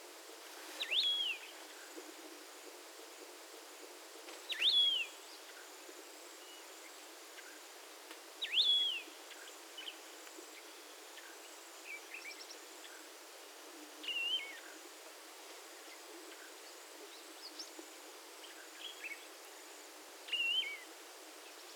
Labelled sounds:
Yellow-throated Longclaw (Macronyx croceus)
- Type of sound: call
- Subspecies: croceus
- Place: Near Keekorok stream, Mara, Narok County, Kenya
- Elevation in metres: 1600
- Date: 2022-10-05 08:21
- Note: With thanks to David Moyer for the identification. Bird calling in riverine woodland near stream. Recording amplified, noise below 300 kHz removed, and high pass filter applied using Audacity